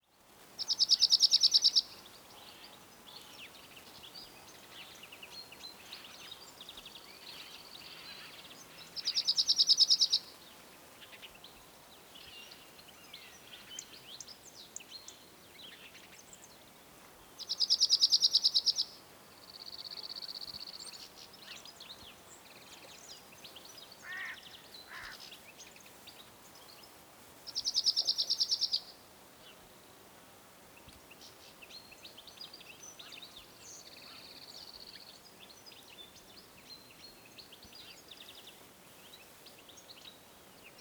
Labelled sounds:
Cirl Bunting (Emberiza cirlus)
- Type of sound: song
- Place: Marnaves, Tarn, Occitanie, France
- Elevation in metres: 440
- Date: 2017-02-26 11:15
- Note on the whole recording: High-pass filtered (200Hz, 6dB)